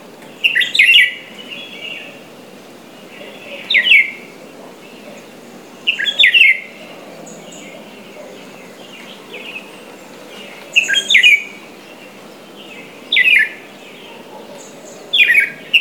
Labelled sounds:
Red-whiskered Bulbul (Pycnonotus jocosus)